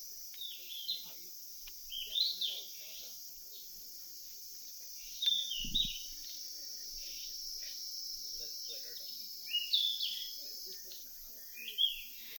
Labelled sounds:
Yellow-rumped Flycatcher (Ficedula zanthopygia)
- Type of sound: song